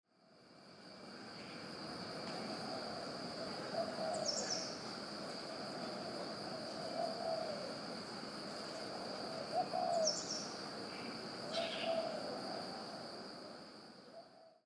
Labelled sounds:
Japanese Tit (Parus minor)
- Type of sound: subsong
- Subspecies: minor
- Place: Tianlin Community, Shanghai, China
- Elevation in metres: 0
- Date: 2022-09-30 06:31